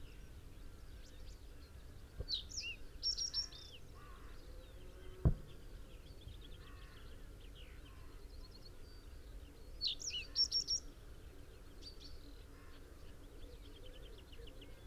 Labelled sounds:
Common Reed Bunting (Emberiza schoeniclus)
- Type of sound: song